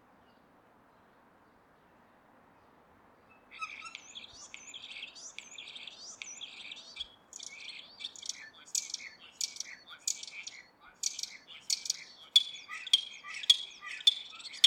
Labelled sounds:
Common Starling (Sturnus vulgaris)
- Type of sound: song